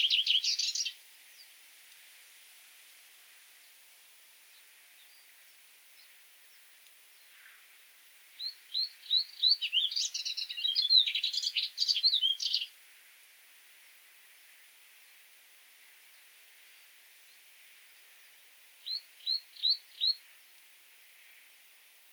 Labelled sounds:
Melodious Warbler (Hippolais polyglotta)
- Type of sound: song